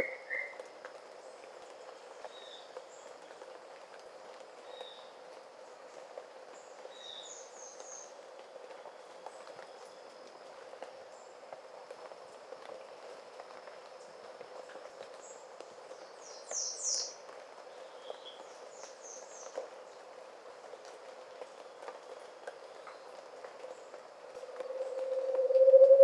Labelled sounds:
Scaled Antpitta (Grallaria guatimalensis)
- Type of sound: song